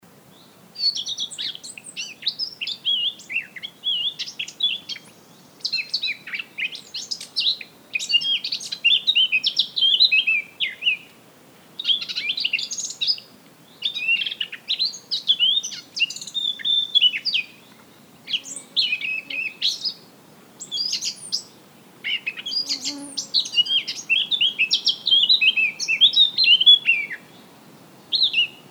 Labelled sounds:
Eurasian Blackcap (Sylvia atricapilla)
- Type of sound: subsong
- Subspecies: atricapilla
- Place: Hallands Väderö, Sweden
- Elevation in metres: 5
- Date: 2023-05-18 14:30